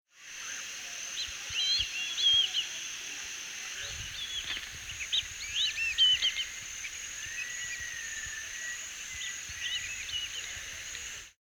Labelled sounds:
Black-bellied Whistling Duck (Dendrocygna autumnalis)
- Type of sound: call
- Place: Mana Dulce, Cundinamarca, Colombia
- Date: 2010-01-04 18:20